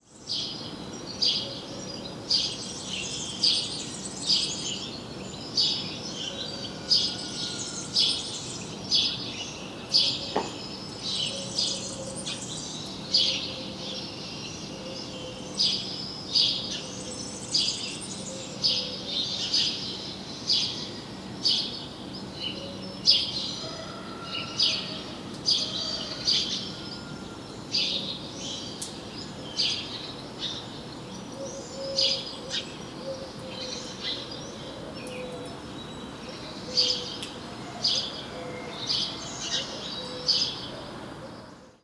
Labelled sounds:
House Sparrow (Passer domesticus)
- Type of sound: call
- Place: Urbanização Mato Santo Espírito, Tavira, Faro, Portugal
- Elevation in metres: 30
- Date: 2021-02-27 07:16